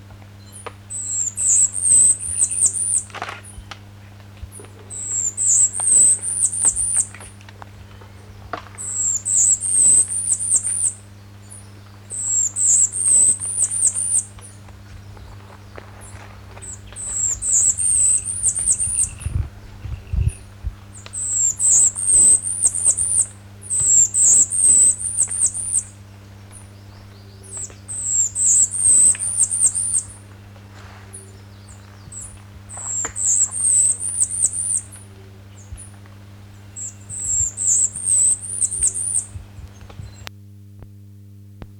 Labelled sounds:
Tanager Finch (Oreothraupis arremonops)
- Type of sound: song